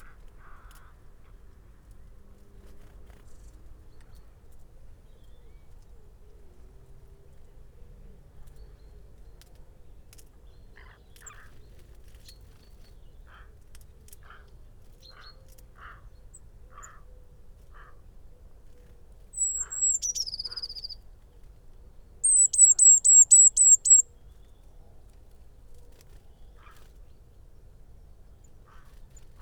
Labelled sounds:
Eurasian Blue Tit (Cyanistes caeruleus)